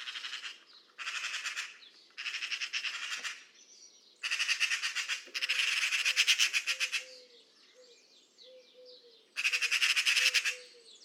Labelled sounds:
Eurasian Magpie (Pica pica)
- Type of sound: alarm call